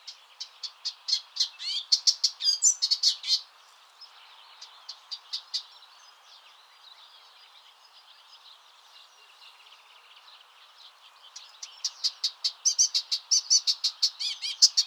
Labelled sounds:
Western Olivaceous Warbler (Iduna opaca)
- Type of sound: call, song
- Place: charca de diego puertas, los palacios, sevilla, andalucía, Spain
- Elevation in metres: 10
- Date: 2018-05-04 21:30